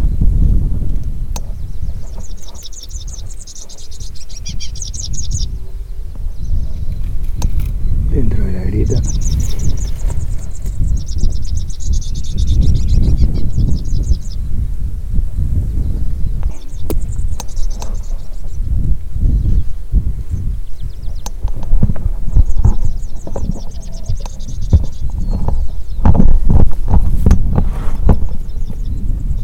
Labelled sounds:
Greater Yellow Finch (Sicalis auriventris)
- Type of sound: song